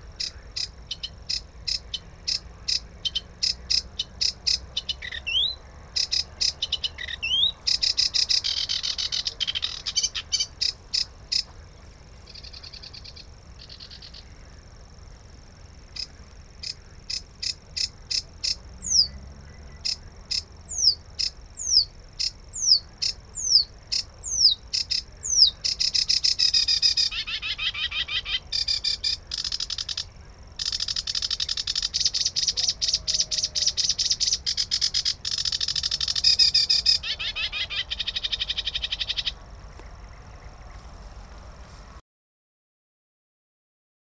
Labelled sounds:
Sedge Warbler (Acrocephalus schoenobaenus)
- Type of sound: song